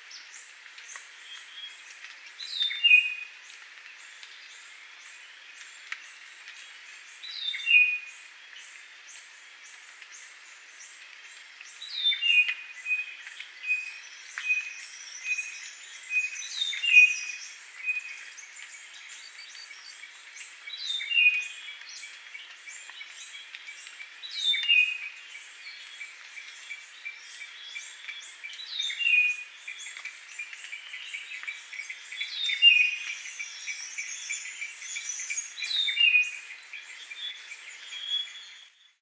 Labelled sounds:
Grey-breasted Wood Wren (Henicorhina leucophrys)
- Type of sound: song